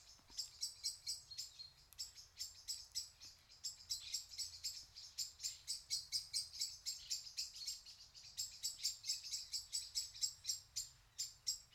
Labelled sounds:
Common Blackbird (Turdus merula)
- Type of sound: alarm call
- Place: Athens National Garden (near Athina), Attica, Decentralized Administration of Attica, Greece
- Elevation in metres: 90
- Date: 2024-01-26 16:49